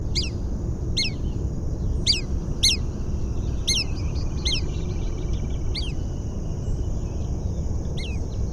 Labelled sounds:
Black-bellied Whistling Duck (Dendrocygna autumnalis)
- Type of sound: flight call
- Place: Minatitlan, refineria de SAnta Alejandrina, Veracruz, Mexico
- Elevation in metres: 40
- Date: 2015-12-02 08:00